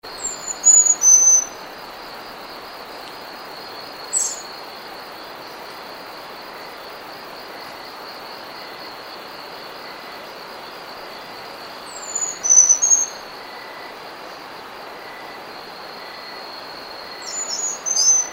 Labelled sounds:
Small Niltava (Niltava macgrigoriae)
- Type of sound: song
- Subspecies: signata
- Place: Tingtibi, Zhemgang, Bhutan
- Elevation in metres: 550
- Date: 2012-11-11 18:00
- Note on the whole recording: Just above camp in open wood and brush next to the road. same bird as XC115685